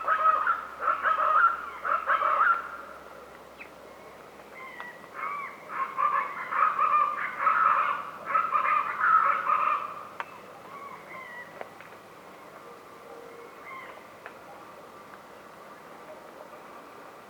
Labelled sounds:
Plain Chachalaca (Ortalis vetula)
- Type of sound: song